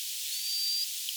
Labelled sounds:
Common Sandpiper (Actitis hypoleucos)
- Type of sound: call
- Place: Baikal Ringing Station, Tankhoy, Irkutsk, Russian Federation
- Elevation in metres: 440
- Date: 2018-05-23 17:13